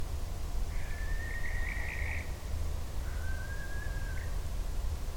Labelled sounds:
Western Barn Owl (Tyto alba)
- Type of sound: song
- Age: adult
- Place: Arrondissement de Poitiers (near Liniers), Vienne, Nouvelle-Aquitaine, France
- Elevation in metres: 130
- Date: 2023-03-15 02:30